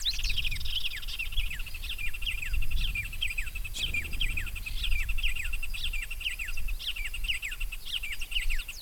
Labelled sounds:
White-rumped Tanager (Cypsnagra hirundinacea)
- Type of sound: song
- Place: Parque Nacional Serra da Canastra, São Roque de Minas, MG, Brazil
- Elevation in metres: 1100
- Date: 2016-12-03 05:00
- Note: Recorder: Songmeter SM2+ / Microphone: SMX-II / Amplified by factor 6.0 with Raven Pro 1.6 software. Data used in the recorder's undergraduate thesis. Universidade Federal do Rio Grande do Norte, Brazil Part of the sound collection of the Laboratory of Bioacoustics (LaB), UFRN, Brazil